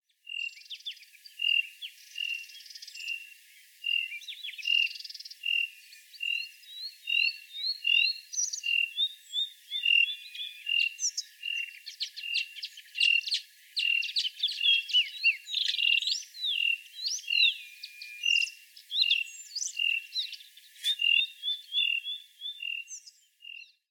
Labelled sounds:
Barred Wren-Warbler (Calamonastes fasciolatus)
- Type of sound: song
- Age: adult
- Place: City of Matlosana (near Klerksdorp), Southern DC, North West, South Africa
- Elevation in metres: 1400
- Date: 2020-12-30 07:30